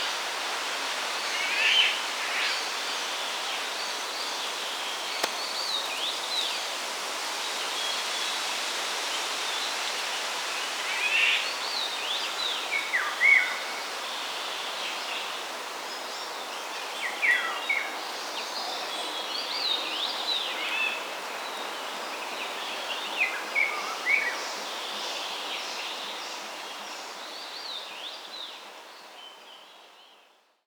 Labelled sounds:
Eurasian Golden Oriole (Oriolus oriolus)